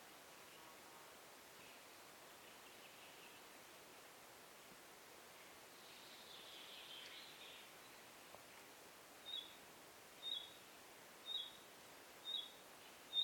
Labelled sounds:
Red-breasted Flycatcher (Ficedula parva)
- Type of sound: song